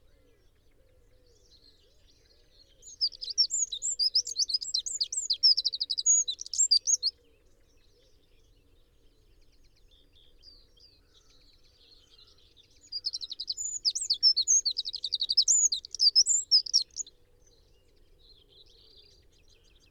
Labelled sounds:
Eurasian Wren (Troglodytes troglodytes)
- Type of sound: song